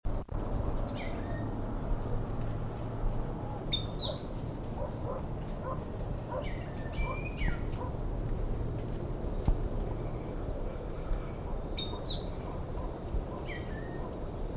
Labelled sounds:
Striolated Manakin (Machaeropterus striolatus)
- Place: Estación La Pradera (parte alta), Colombia
- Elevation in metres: 1450
- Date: 2001-07-21